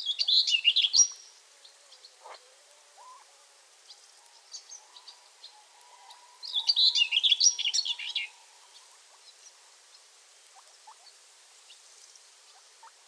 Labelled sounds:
Common Whitethroat (Curruca communis)
- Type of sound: song